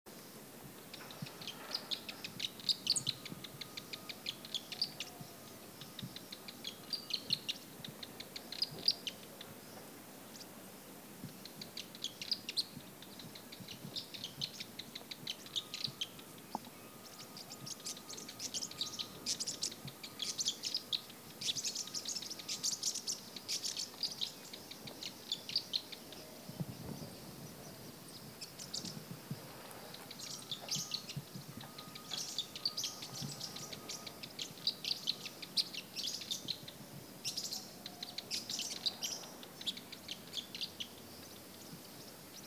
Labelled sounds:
Tawny-crowned Pygmy Tyrant (Euscarthmus meloryphus)
- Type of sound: song
- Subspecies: fulviceps
- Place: Río Boquerón, Catamayo, Loja, Ecuador
- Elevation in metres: 1200
- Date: 2015-11-18 08:00
- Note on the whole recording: Recorded in a remanent of dry forest